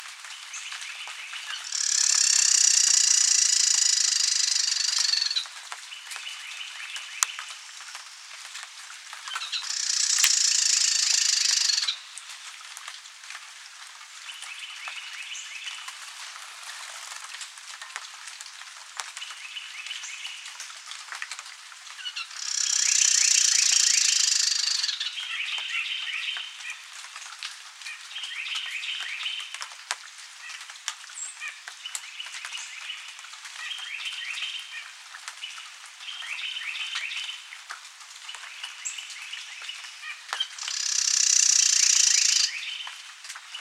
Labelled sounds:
Carolina Wren (Thryothorus ludovicianus)
- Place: Hendrix Habitat - Fairview, Williamson County, Tennessee, United States
- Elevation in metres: 260
- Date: 2020-12-04 07:30